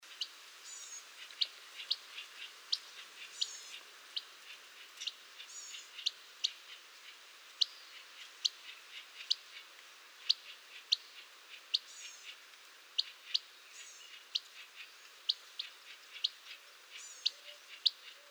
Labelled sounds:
American Grey Flycatcher (Empidonax wrightii)
- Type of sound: call
- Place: Palo Injerto, Reserva Monte Mojino, Álamos, Sonora, Mexico
- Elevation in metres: 400
- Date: 2016-03-23 12:17